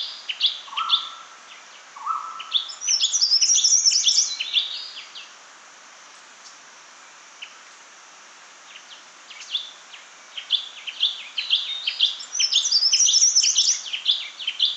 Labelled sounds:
Clicking Shrike-babbler (Pteruthius intermedius)
- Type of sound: song